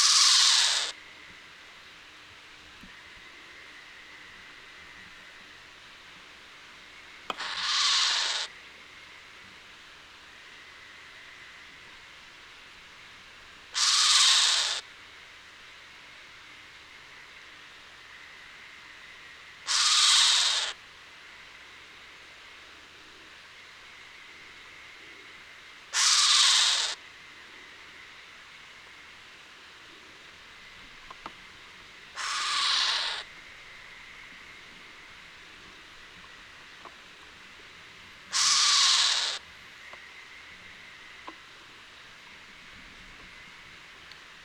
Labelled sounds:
Eastern Screech Owl (Megascops asio)
- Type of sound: call